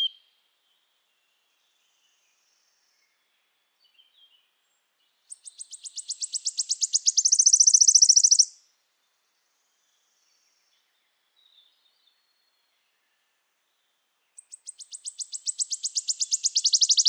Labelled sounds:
Wood Warbler (Phylloscopus sibilatrix)
- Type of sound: song